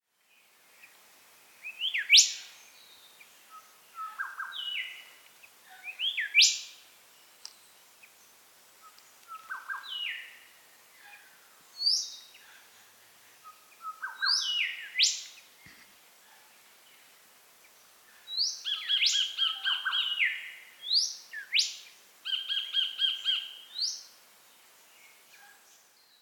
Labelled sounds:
Australian Golden Whistler (Pachycephala pectoralis)
- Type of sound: call, song
- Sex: male, uncertain
- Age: adult
- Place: Bellawongarah, NSW, Australia
- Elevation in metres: 400
- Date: 2019-12-23 10:52
- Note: Wet sclerophyll forest. Recording amplified (12.5dB), noise removal (3dB), high pass filter to 1000 Hz (6dB) in Audacity